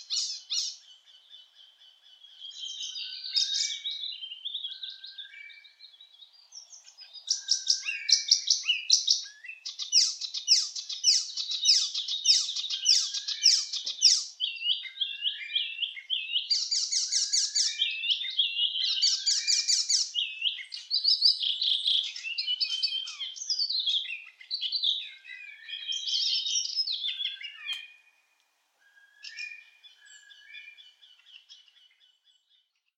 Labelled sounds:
Icterine Warbler (Hippolais icterina)
- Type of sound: song